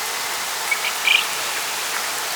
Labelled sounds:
Japanese Quail (Coturnix japonica)
- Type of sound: flight call, nocturnal flight call
- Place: Kabansky District, Buryatiya Republits, Russian Federation
- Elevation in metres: 460
- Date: 2019-06-22 05:00